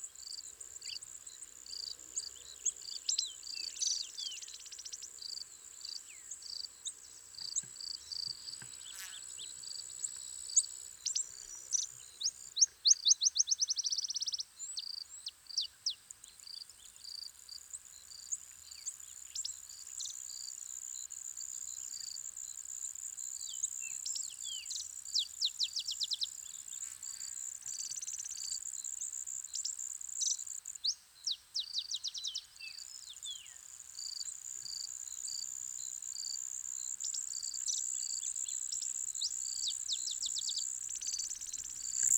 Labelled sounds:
Botteri's Sparrow (Peucaea botterii)